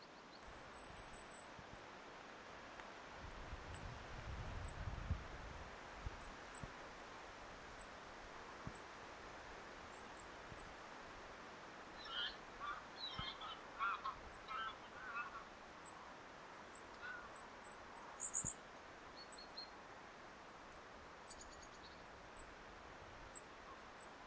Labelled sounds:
Goldcrest (Regulus regulus)
- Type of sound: call
- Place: Gmina Śmigiel, Powiat kościański, Wielkopolskie, Poland
- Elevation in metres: 70
- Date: 2020-10-18 10:00